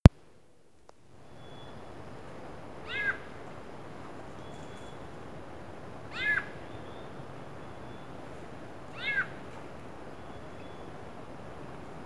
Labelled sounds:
White-necked Thrush (Turdus albicollis)
- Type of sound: call
- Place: PP Cañadon de Profundidad, Argentina
- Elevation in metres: 150
- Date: 2016-09-24 10:30
- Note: Individuo registrado en el sector parquizado del Parque Provincial Cañadón de Profundidad en un Lapacho a 5 metros de distancia con respecto al grabador